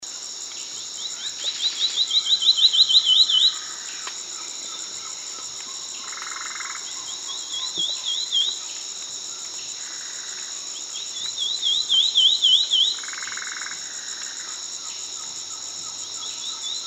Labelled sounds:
Rose-breasted Chat (Granatellus pelzelni)
- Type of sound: song
- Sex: male
- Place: Parque Nacional da Amazônia, Brazil
- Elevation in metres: 90
- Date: 2000-09-07 10:23
- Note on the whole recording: Uruá trail - terra firme forest